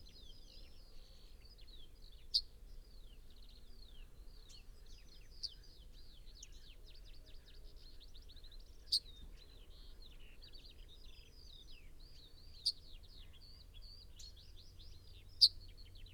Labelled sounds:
Yellowhammer (Emberiza citrinella)
- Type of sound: call